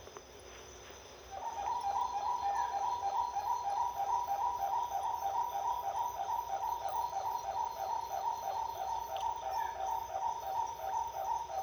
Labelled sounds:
Spot-winged Wood Quail (Odontophorus capueira)